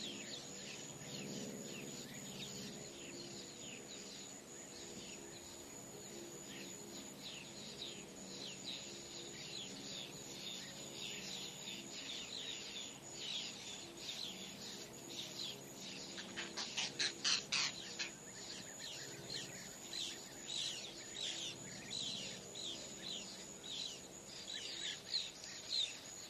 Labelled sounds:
Whiskered Tern (Chlidonias hybrida)